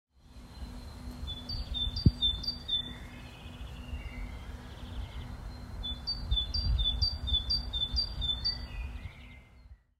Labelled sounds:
Great Tit (Parus major)
- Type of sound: song
- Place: Kreisfreie Stadt München (near München), Oberbayern, Bayern, Germany
- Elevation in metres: 550
- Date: 2023-04-10 18:00
- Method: in the hand